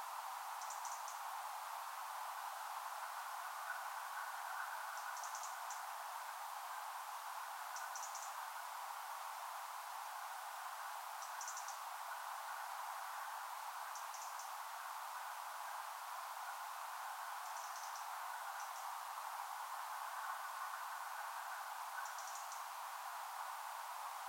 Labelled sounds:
European Robin (Erithacus rubecula)
- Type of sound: call